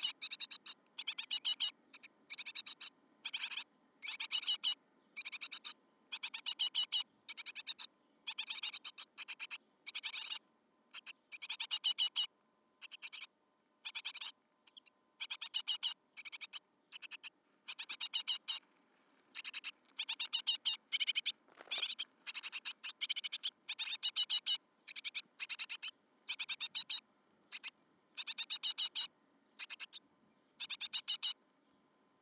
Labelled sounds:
Great Tit (Parus major)